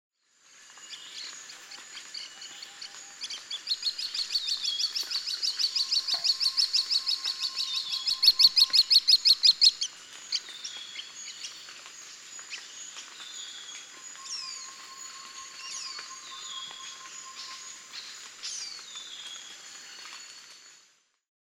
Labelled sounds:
Grey-and-buff Woodpecker (Hemicircus concretus)